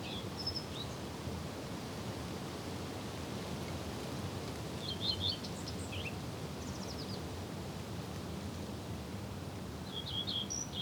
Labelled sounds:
Common Redstart (Phoenicurus phoenicurus)
- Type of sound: song